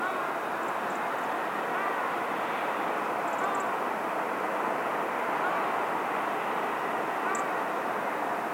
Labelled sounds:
European Robin (Erithacus rubecula)
- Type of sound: call
- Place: Montpellier, Hérault, Occitanie, France
- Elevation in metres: 30
- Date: 2020-04-05 05:38